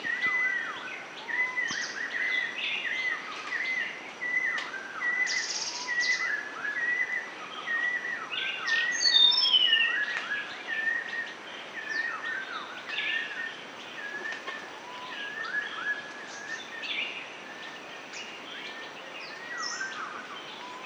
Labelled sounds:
Banded Kingfisher (Lacedo pulchella)
- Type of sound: song
- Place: Hin Tung, Mueang Nakhon Nayok District, Nakhon Nayok, Thailand
- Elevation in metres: 750
- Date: 1983-03-07 08:40